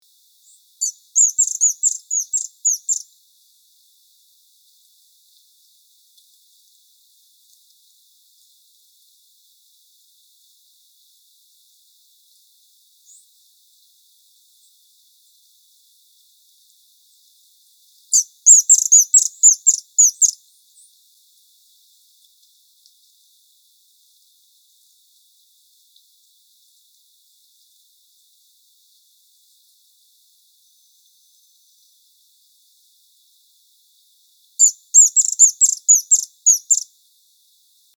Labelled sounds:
Black-capped Tyrannulet (Phyllomyias nigrocapillus)
- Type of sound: song
- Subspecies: nigrocapillus
- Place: Reserva Tapichalaca, Valladolid, Zamora-Chinchipe, Ecuador
- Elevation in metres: 2500
- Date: 2007-12-28 07:30